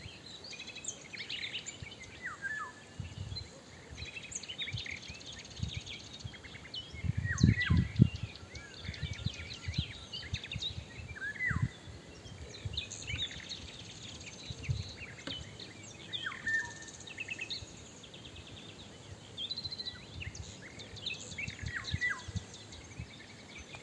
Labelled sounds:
Eurasian Golden Oriole (Oriolus oriolus)
- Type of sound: song